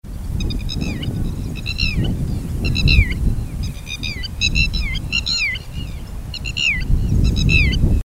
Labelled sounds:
Red-wattled Lapwing (Vanellus indicus)
- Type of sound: call
- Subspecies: indicus
- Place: Sultanpur Bird Sanctuary Fields, India
- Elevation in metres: 600
- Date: 2011-03-06